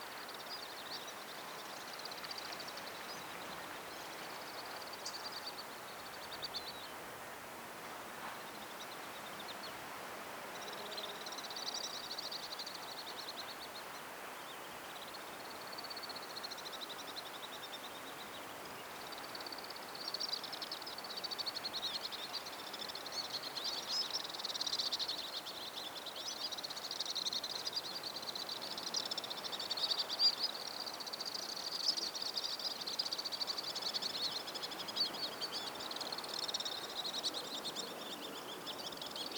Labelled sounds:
Alpine Swift (Tachymarptis melba)
- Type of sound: flight call